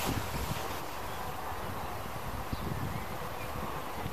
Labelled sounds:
Richard's Pipit (Anthus richardi)
- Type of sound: flight call
- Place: Tübingen (near Rottenburg am Neckar), Tübingen, Baden-Württemberg, Germany
- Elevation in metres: 340
- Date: 2019-05-03 08:00
- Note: mainly uploaded to be able to see if the sonogram could be of any use to confirm ID